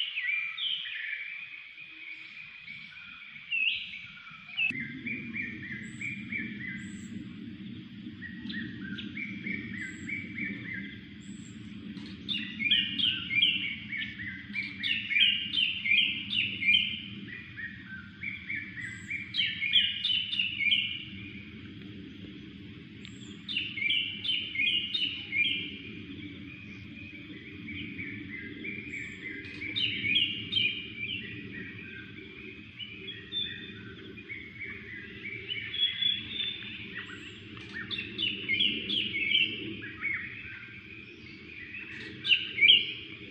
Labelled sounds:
Rüppell's Robin-Chat (Cossypha semirufa)